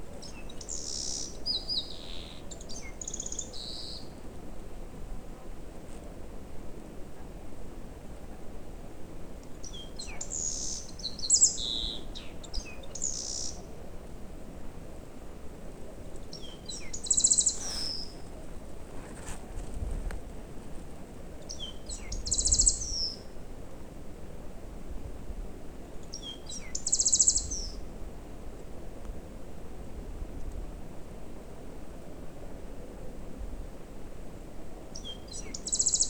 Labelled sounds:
Grass Wren (Cistothorus platensis)
- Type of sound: song